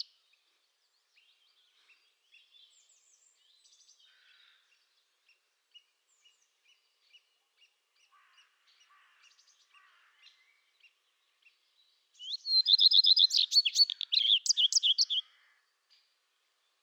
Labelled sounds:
Common Redstart (Phoenicurus phoenicurus)
- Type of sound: song